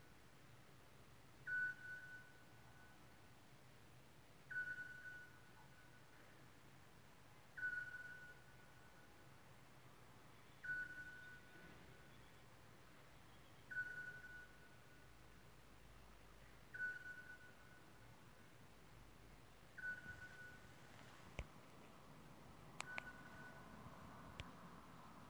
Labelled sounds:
Eurasian Scops Owl (Otus scops)